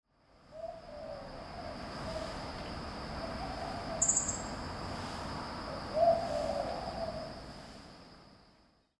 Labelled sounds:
Asian Brown Flycatcher (Muscicapa dauurica)
- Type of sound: call
- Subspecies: dauurica
- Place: Tianlin Community, Shanghai, China
- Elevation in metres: 10
- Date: 2022-08-27 05:25